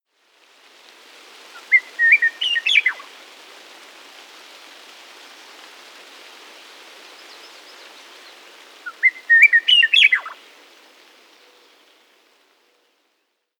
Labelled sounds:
Western Meadowlark (Sturnella neglecta)
- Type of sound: song
- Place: Porcupine Creek, 6 km E of St. Marie, Valley County, Montana, United States
- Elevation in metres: 750
- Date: 2015-06-21
- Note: Field Number: MT2015 JRS 14; riparian forest edge